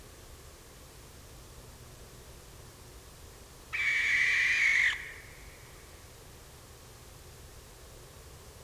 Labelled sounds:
Western Barn Owl (Tyto alba)
- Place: Tjele, Viborg Municipality, Central Denmark Region, Denmark
- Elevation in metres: 10
- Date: 2022-04-15 22:30